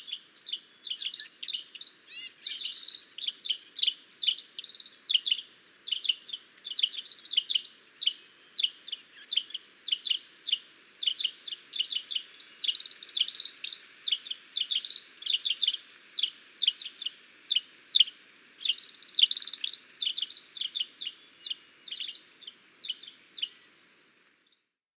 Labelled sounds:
Long-tailed Silky-flycatcher (Ptiliogonys caudatus)
- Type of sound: call